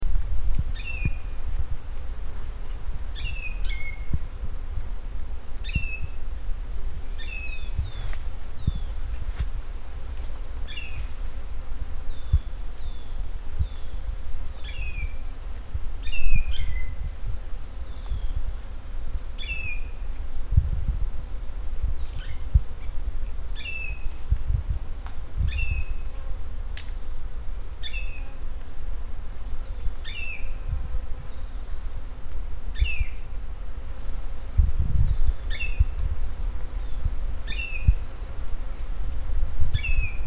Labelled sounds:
Sooty-headed Wren (Pheugopedius spadix)
- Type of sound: call
- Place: Finca Costa Rica, Amalfi, Antioquia, Colombia
- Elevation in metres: 1800
- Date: 2008-02-07 10:45
- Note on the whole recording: Bird not seen, id by Andres Cuervo